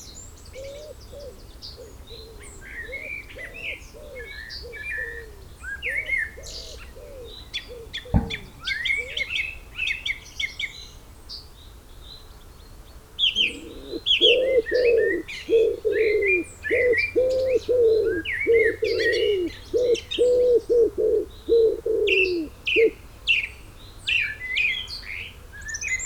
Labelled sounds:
Common Wood Pigeon (Columba palumbus)